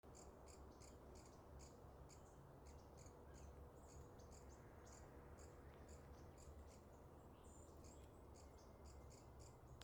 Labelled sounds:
Berylline Hummingbird (Saucerottia beryllina)
- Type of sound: flight call
- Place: Tlalpan (near Ciudad de México), Ciudad de México, Mexico
- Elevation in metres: 2300
- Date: 2020-11-19 11:00
- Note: Forrajeando